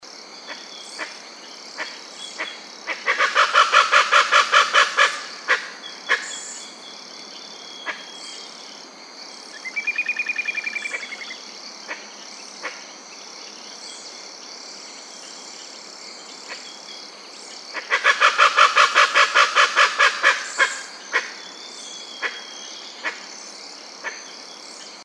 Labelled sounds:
Little Chachalaca (Ortalis motmot)
- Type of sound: call
- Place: 5km north of Pres. Figueiredo, AM, Brazil
- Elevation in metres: 100
- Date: 2006-02-04 06:00
- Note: Calls at dawn